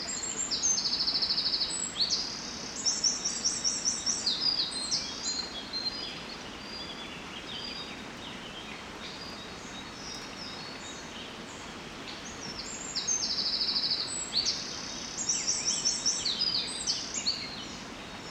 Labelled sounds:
Eurasian Wren (Troglodytes troglodytes)
- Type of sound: song